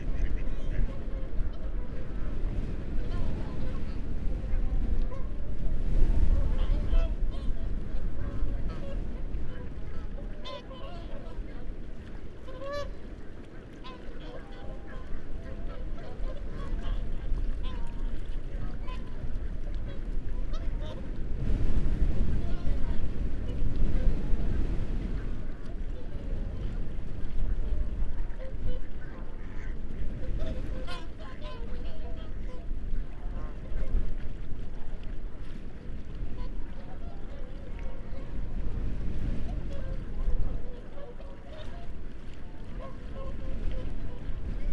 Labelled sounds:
Whooper Swan (Cygnus cygnus)